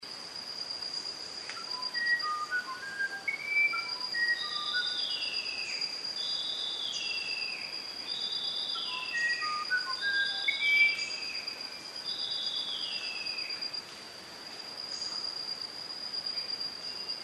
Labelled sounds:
Musician Wren (Cyphorhinus arada)
- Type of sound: song
- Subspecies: salvini
- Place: Ecuador Bosque Protector Colonso, Tena, Napo, Ecuador
- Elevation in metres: 1350
- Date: 2011-12-11 08:00